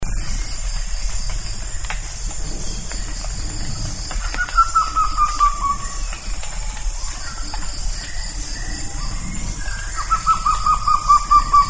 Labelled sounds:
Diard's Trogon (Harpactes diardii)
- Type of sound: song
- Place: Johor, Panti Forest Reserve, Bunker Trail, Malaysia
- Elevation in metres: 20
- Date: 2010-10-26 07:36
- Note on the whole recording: Originally IDed as Scarlet-rumped Trogon, a mistake pointed out by Boris Demovič and Frank Lambert. Acknowledged with thanks